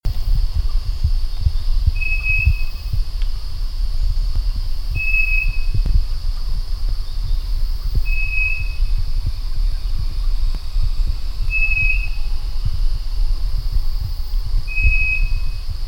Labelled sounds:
Sumatran Wren-Babbler (Napothera albostriata)
- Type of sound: song
- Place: Danau Ranau, West Lampung, Lampung, Sumatra, Indonesia
- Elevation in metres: 1200
- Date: 2014-09-07 09:04